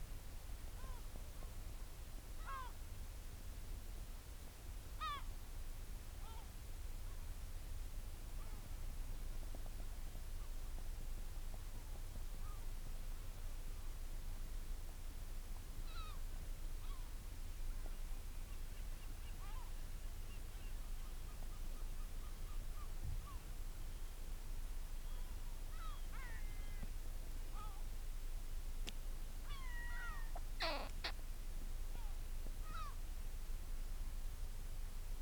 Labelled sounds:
European Storm Petrel (Hydrobates pelagicus)